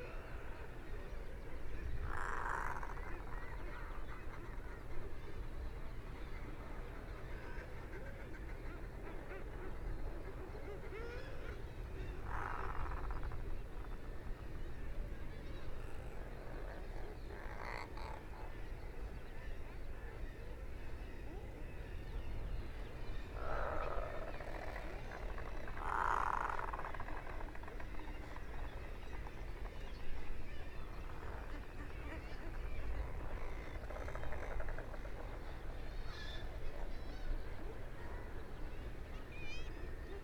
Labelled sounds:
Razorbill (Alca torda)